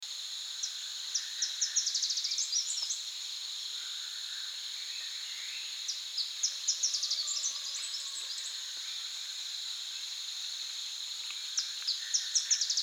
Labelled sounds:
Purple-banded Sunbird (Cinnyris bifasciatus)
- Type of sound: song
- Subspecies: microrhynchus
- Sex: male
- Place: Amani Mountain Reserve, Tanga, Tanzania
- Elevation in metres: 1100
- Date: 2017-10-16 06:47